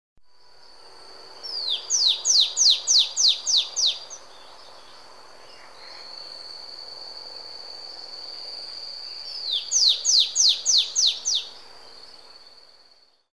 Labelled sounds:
Russet Antshrike (Thamnistes anabatinus)
- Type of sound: song
- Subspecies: intermedius
- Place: El Oro: upper Buenaventura reserve, Ecuador
- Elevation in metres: 950